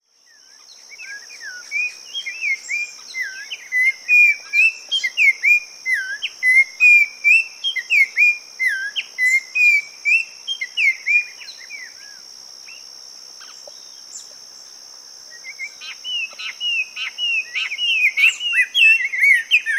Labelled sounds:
Yellow-backed Oriole (Icterus chrysater)
- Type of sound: song
- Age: adult
- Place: Memorias del Bosque, Alejandría, Antioquia, Colombia
- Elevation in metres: 1700
- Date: 2020-03-28 08:44